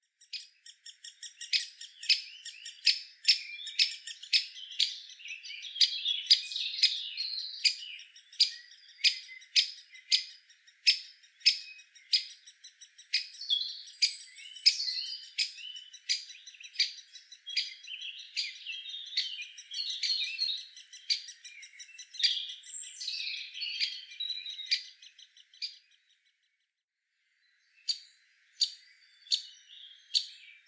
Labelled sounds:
Great Spotted Woodpecker (Dendrocopos major)
- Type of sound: song
- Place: Essen, Düsseldorf, Nordrhein-Westfalen, Germany
- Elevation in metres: 110
- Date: 2017-05-20 10:59